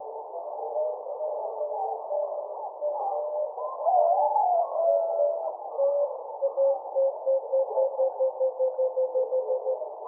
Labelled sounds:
Emerald-spotted Wood Dove (Turtur chalcospilos)
- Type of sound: flight call
- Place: Karatu, Arusha Region, Tanzania
- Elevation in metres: 1500
- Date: 2018-06-13 06:00